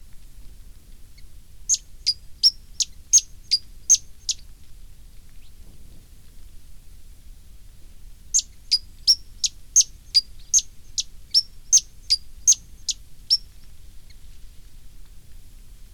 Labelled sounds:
White-vented Violetear (Colibri serrirostris)
- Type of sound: song
- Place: Serra da Canastra, Minas Gerais, Brazil
- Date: 2004-08-01 08:45
- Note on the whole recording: ID certainty 100%. (Archiv. tape 329 side A track 8 seq. A)